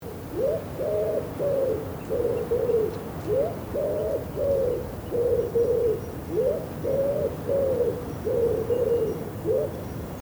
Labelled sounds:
Common Wood Pigeon (Columba palumbus)
- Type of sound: song
- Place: Driel, Ausemsstraat (near Driel), Overbetuwe, Gelderland, Netherlands
- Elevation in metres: 10
- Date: 2021-04-27 01:30